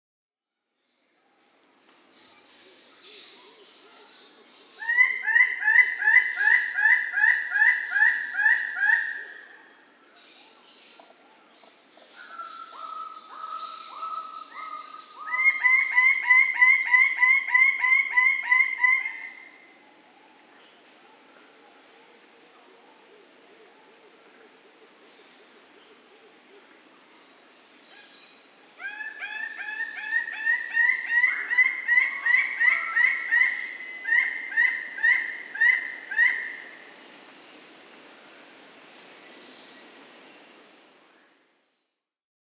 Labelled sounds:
Lesser Bird-of-paradise (Paradisaea minor)
- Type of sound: song
- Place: near Malagufuk, Klasow Valley, Sorong, Papua Barat, Indonesia
- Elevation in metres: 100
- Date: 2019-08-19 07:00
- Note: Several males singing at lek